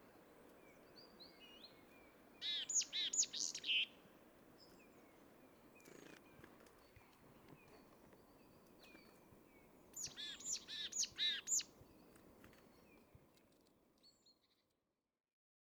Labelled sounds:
Willow Tit (Poecile montanus)
- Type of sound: song